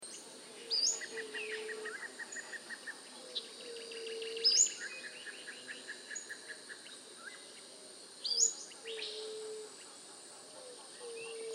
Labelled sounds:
Pacific-slope Flycatcher (Empidonax difficilis)
- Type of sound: call
- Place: Las Cabras, Álamos, Sonora, Mexico
- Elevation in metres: 300
- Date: 2019-07-24 08:13
- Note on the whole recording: multiple birds; both male and female position notes; early migrant or wintering birds; not seen